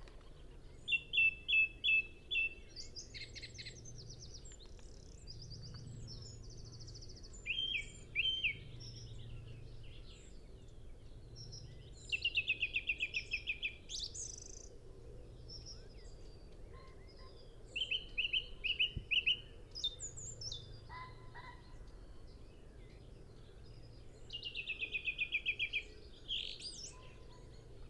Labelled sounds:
Song Thrush (Turdus philomelos)
- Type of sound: song